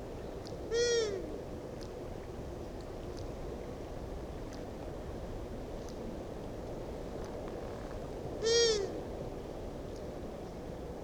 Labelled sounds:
Long-eared Owl (Asio otus)
- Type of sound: song